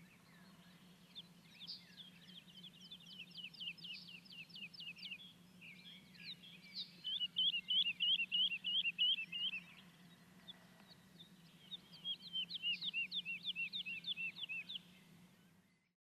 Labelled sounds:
Woodlark (Lullula arborea)
- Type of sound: song